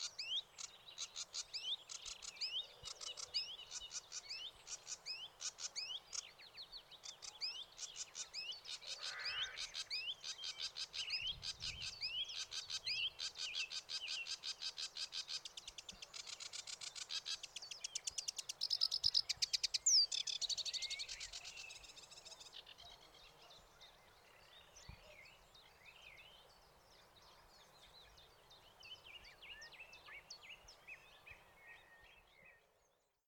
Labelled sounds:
Sedge Warbler (Acrocephalus schoenobaenus)
- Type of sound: song